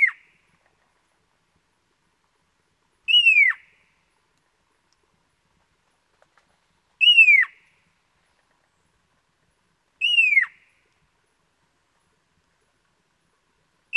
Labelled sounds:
Ocellated Tapaculo (Acropternis orthonyx)
- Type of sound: song